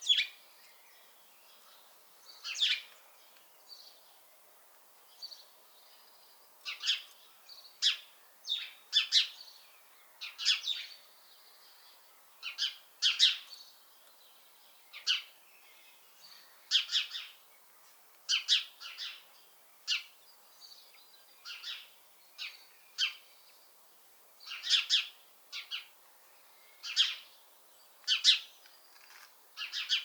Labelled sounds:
House Sparrow (Passer domesticus)
- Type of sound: song